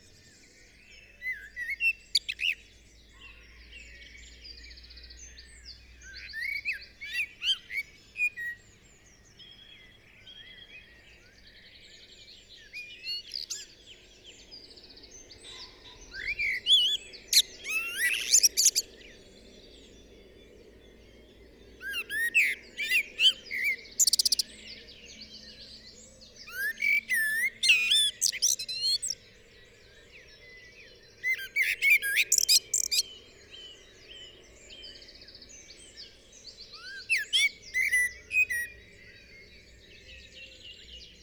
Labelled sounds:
Common Blackbird (Turdus merula)
- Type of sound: song